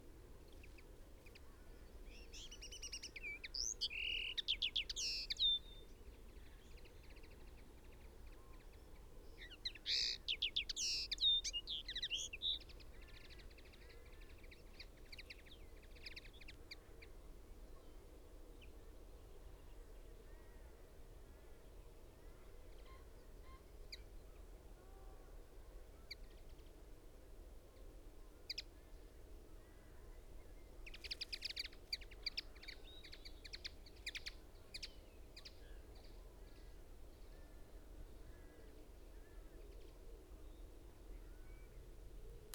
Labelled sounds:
Common Linnet (Linaria cannabina)
- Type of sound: call, flight call, song
- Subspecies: cannabina
- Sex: male
- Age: adult
- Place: Ryedale District, (near West Lutton), North Yorkshire, England, United Kingdom
- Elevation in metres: 100
- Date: 2021-04-18 05:54
- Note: Linnet song ... call ... dpa 4060s in parabolic to MxPre3 ... not edited ... background noise